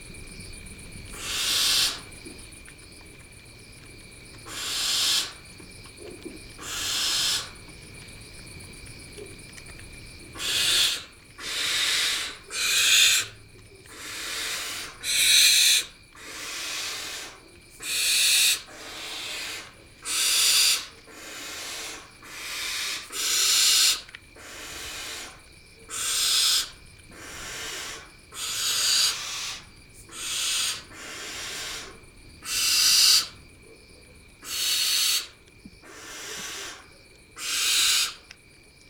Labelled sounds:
Western Barn Owl (Tyto alba)
- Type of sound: hissing calls of nestlings
- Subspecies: alba
- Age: nestling
- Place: Arcille, Grosseto, Italy
- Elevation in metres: 50
- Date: 2009-06-23
- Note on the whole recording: three nestlings under the roof of an abandoned house. Note: the calls sound different from different nestling